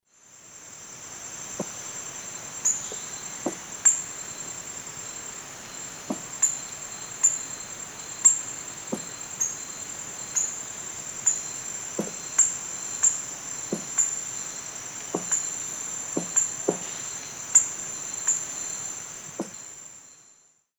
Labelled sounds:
Crimson-bellied Woodpecker (Campephilus haematogaster)
- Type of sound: call
- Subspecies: splendens
- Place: Esmeraldas: Corriente Grande, Salto del Bravo, Río Bravo, Ecuador
- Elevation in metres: 80
- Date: 2001-05-26